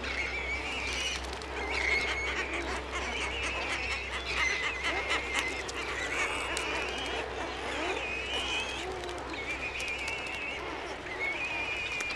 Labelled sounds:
Common Murre (Uria aalge)